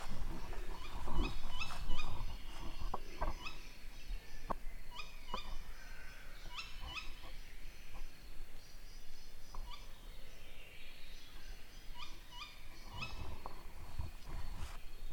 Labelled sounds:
Tawny Owl (Strix aluco)
- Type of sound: call
- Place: Manziana, Metropolitan City of Rome Capital, Lazio, Italy
- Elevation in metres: 260
- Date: 2023-05-18 21:00